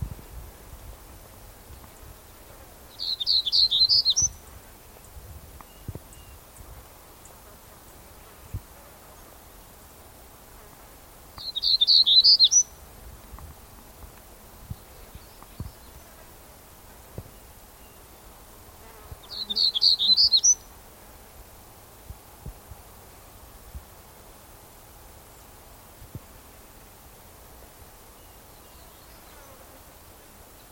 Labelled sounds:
Black-throated Grey Warbler (Setophaga nigrescens)
- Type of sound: song